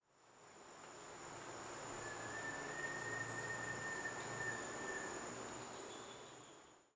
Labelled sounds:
Streak-chested Antpitta (Hylopezus perspicillatus)
- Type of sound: song
- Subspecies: lizanoi
- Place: Puntarenas Province, Costa Rica
- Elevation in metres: 50
- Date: 2017-11-20 10:00